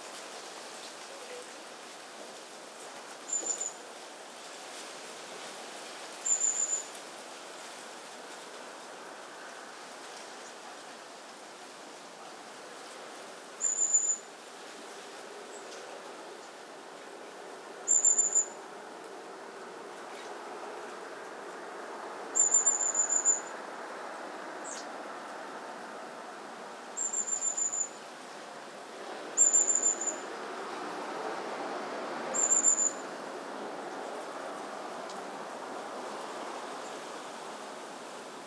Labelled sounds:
Long-tailed Tit (Aegithalos caudatus)
- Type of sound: call